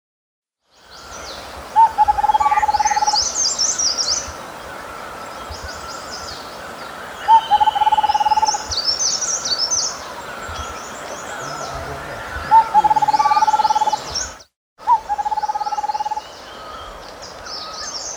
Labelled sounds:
White-browed Scimitar Babbler (Pomatorhinus schisticeps)
- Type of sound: call, song
- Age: adult
- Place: Wangdinong camp, north of Zhemgang, Trongsa, Bhutan
- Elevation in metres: 1000
- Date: 1994-05-07 07:15